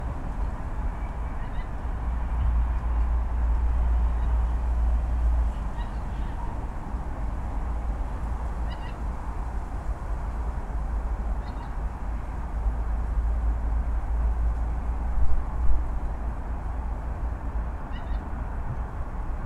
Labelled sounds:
Greater White-fronted Goose (Anser albifrons)
- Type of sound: nocturnal flight call
- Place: Jarrow, County Durham, Great Britain, United Kingdom
- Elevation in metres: 30
- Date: 2020-12-15 20:13